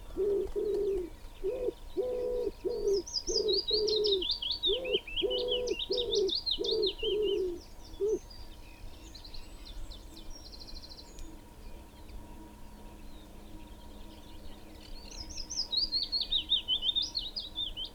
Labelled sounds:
Willow Warbler (Phylloscopus trochilus)
- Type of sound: song